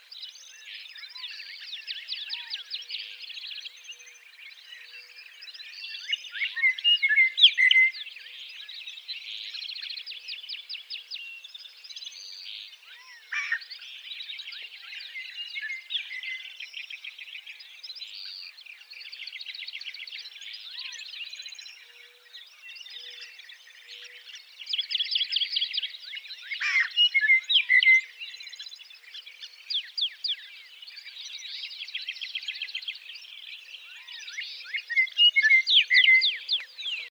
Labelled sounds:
Scott's Oriole (Icterus parisorum)
- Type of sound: dawn song